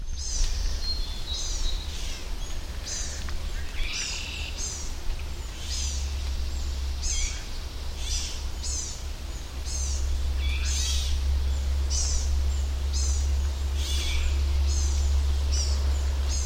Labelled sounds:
Blue-grey Gnatcatcher (Polioptila caerulea)
- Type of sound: call
- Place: Millbury, Worcester, Massachusetts, United States
- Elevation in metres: 170
- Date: 2013-06-27 09:30
- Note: Traveling as part of a flock